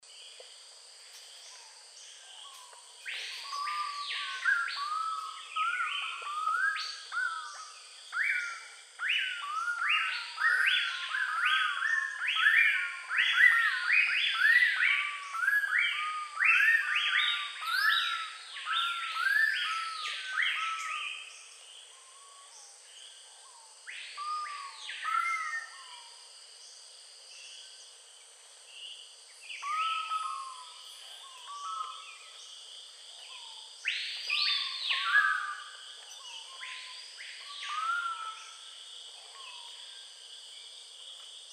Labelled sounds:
Screaming Piha (Lipaugus vociferans)
- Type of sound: song
- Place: Piste de Belizon entre Saul et Eaux claires, French Guiana
- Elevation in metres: 250
- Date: 2010-11-26 15:57
- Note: A rather different and more melodious song